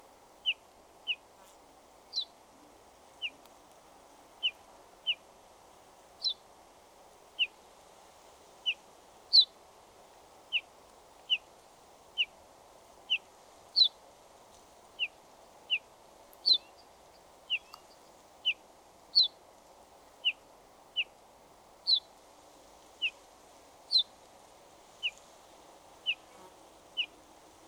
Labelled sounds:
Ortolan Bunting (Emberiza hortulana)
- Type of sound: alarm call
- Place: Ängsbacka, Umeå Municipality, Västerbottens län, Sweden
- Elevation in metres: 0
- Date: 2018-07-01 13:30